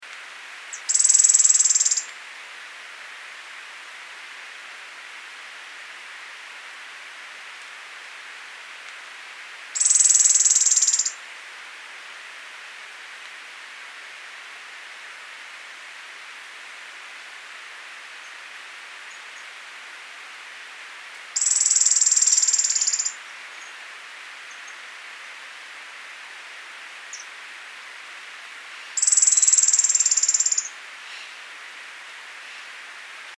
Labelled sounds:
Foothill Stipplethroat (Epinecrophylla spodionota)
- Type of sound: song
- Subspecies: spodionota
- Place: Rio Bombuscaro area, Podocarpus NP, Zamora Chinchipe, Ecuador
- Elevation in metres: 1400
- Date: 2018-04-03